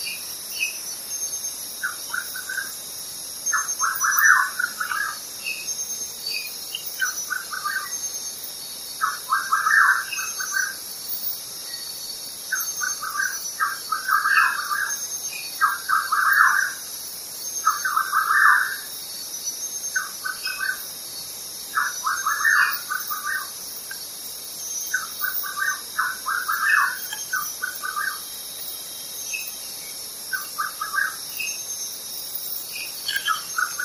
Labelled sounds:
Rufous Nightjar (Antrostomus rufus)
- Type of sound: song